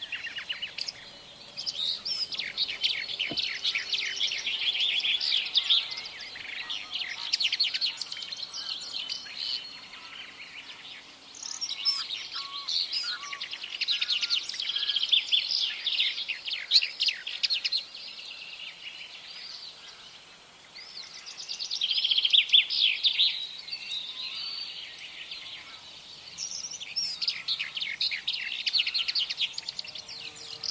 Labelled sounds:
Red-backed Shrike (Lanius collurio)